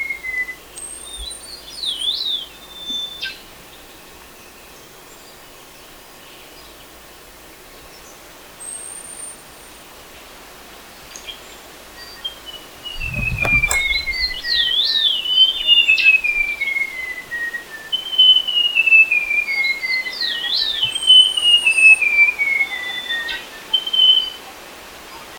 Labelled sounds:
Plain Gerygone (Gerygone inornata)
- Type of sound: song